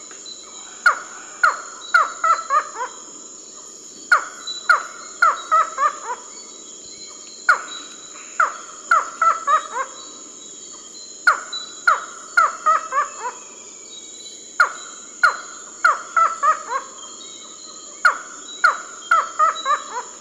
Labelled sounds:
Cryptic Forest Falcon (Micrastur mintoni)
- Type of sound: complex song